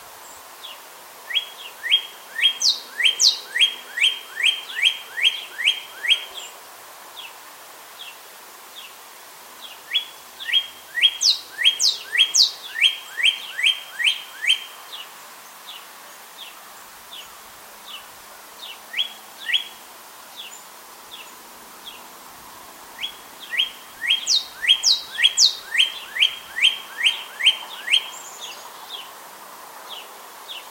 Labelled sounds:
Northern Cardinal (Cardinalis cardinalis)
- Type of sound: song